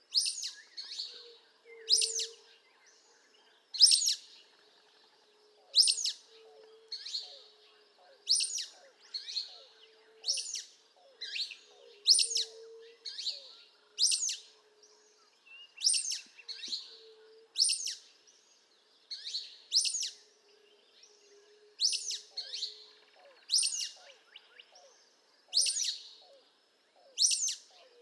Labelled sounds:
Yellow-billed Cuckoo (Coccyzus americanus)